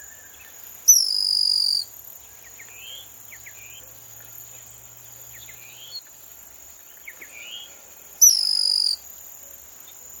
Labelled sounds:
Plain Inezia (Inezia inornata)
- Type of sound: song
- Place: Miranda, Mato Grosso do Sul, Brazil
- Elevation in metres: 130
- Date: 2019-03-04 8:13